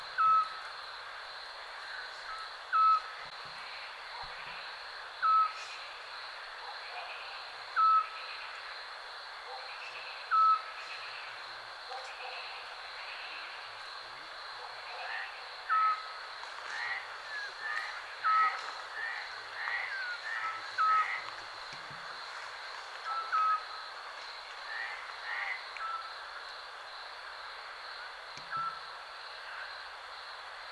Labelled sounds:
Eurasian Scops Owl (Otus scops)
- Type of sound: song
- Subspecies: scops
- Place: Saint-Bauzille-de-Putois, Hérault, Occitanie, France
- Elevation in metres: 140
- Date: 2019-05-14 22:00